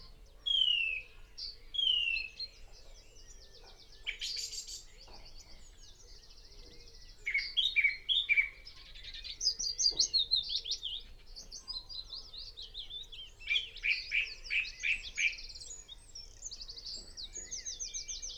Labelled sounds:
Song Thrush (Turdus philomelos)
- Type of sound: song